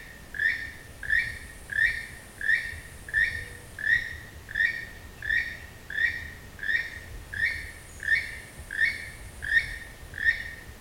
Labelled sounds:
Keel-billed Toucan (Ramphastos sulfuratus)
- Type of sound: song